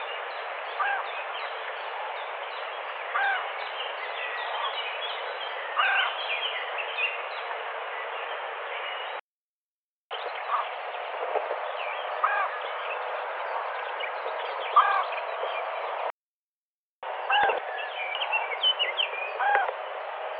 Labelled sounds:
Great Crested Grebe (Podiceps cristatus)
- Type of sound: call
- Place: Luquet, Hautes-Pyrénées, Midi-Pyrénées, France
- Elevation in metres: 360
- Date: 2013-06-25 12:00
- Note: 3 recordings of the same bird witch was calling from time to time